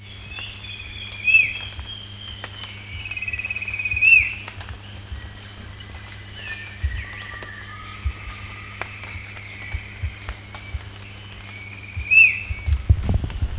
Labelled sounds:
Spot-winged Antshrike (Pygiptila stellaris)
- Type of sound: song
- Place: Cocha Cashu Biological Station, Manu National Park, Peru
- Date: 2001-08-22 05:56
- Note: three songs. Habitat: Evergreen lowland forest, Flood plain forest. Ref: CC3B178